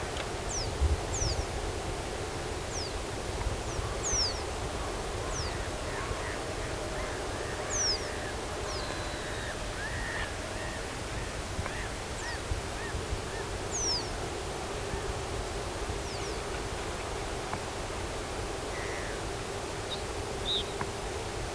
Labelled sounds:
Common Reed Bunting (Emberiza schoeniclus)
- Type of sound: call
- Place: Gedser Odde, Gedser Point, most southern point of Scandinavia, Denmark
- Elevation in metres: 8
- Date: 2014-09-29 06:39